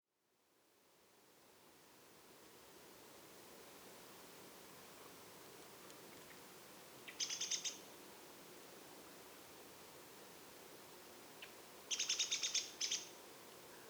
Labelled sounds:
Song Thrush (Turdus philomelos)
- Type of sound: alarm call, call
- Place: Robertsfors Ö, Robertsfors Municipality, Västerbottens län, Sweden
- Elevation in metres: 0
- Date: 2023-09-24 19:30
- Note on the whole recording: Long recording of alarming Song Thrush